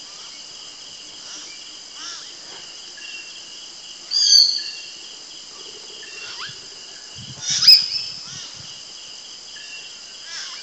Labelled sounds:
Southern Hill Myna (Gracula indica)
- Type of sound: call